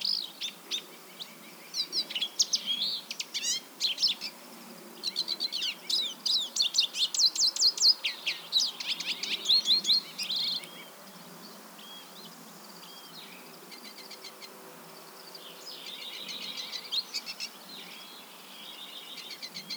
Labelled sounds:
Lesser Goldfinch (Spinus psaltria)
- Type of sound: song